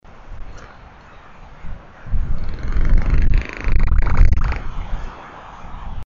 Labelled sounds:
Wandering Albatross (Diomedea exulans)
- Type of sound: lekking
- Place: Prion Island, South Georgia, United Kingdom
- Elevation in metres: 100
- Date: 2005-02-22 10:20